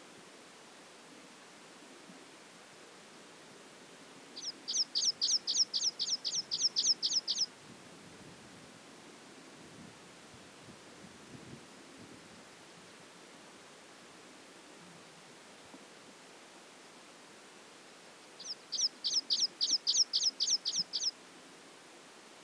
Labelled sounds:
Water Pipit (Anthus spinoletta)
- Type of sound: song